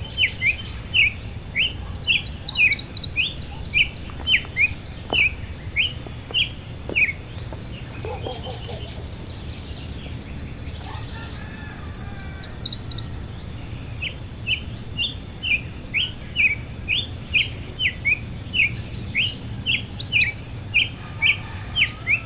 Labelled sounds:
Slate-throated Whitestart (Myioborus miniatus)
- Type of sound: song